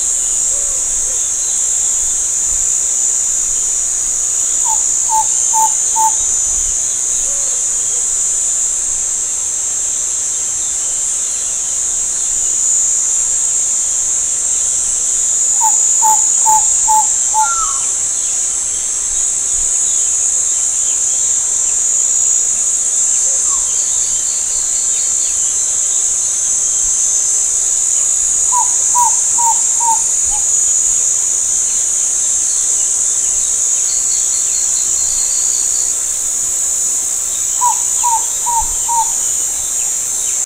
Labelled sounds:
Rainforest Scops Owl (Otus rutilus)
- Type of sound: call